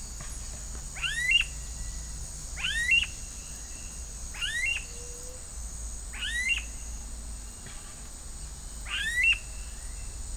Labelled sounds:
Smooth-billed Ani (Crotophaga ani)
- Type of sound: song